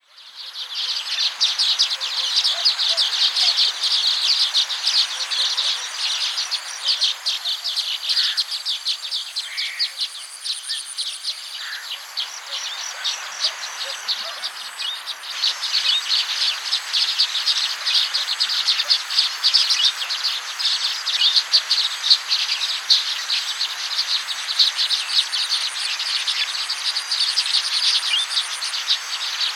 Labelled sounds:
Baya Weaver (Ploceus philippinus)
- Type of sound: call
- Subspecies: angelorum
- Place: Lai Ngao (near Muang Yai), Wiang Kaen District, Chiang Rai, Thailand
- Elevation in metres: 340
- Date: 2023-08-15 18:24
- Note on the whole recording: Group of 75-100 birds in tall grass in estuary. There must be hundreds of nests scattered across a 5km x 5km area